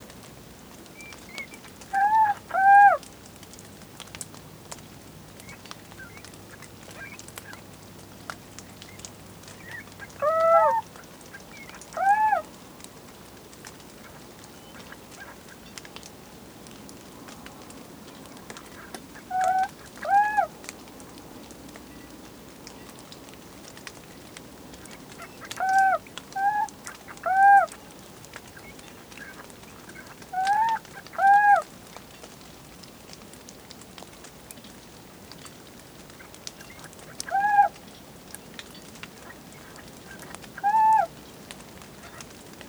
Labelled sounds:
Little Owl (Athene noctua)
- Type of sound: call
- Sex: female, male
- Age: adult
- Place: near Hessay, York, England, United Kingdom
- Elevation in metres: 20
- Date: 2023-03-21 01:30
- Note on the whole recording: quiet hoots & cheeps from pair, in rain; unmodified recording